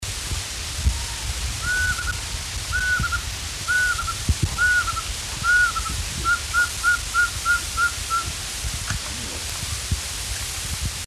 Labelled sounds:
Andean Pygmy Owl (Glaucidium jardinii)
- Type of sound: song
- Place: Pichincha: Loma Yanayacu Polylepis forest, Volcán Pichincha, Ecuador
- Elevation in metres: 3750
- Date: 1994-12-23 11:30